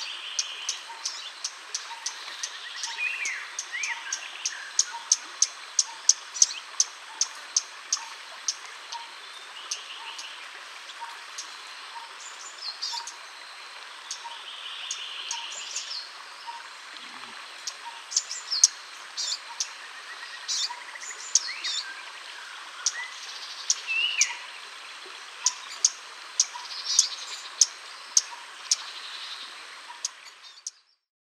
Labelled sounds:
Pale-billed Flowerpecker (Dicaeum erythrorhynchos)
- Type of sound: call